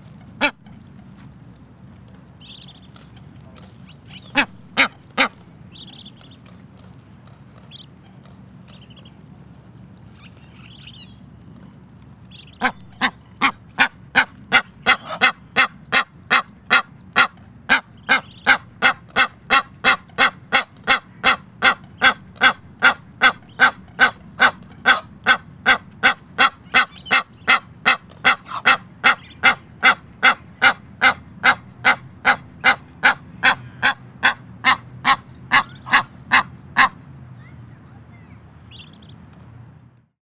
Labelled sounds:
Egyptian Goose (Alopochen aegyptiaca)
- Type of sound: call